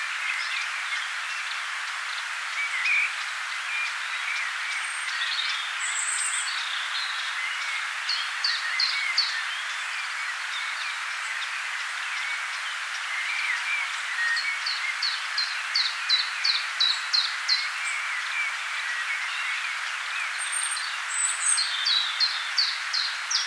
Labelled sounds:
Common Chiffchaff (Phylloscopus collybita)
- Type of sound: song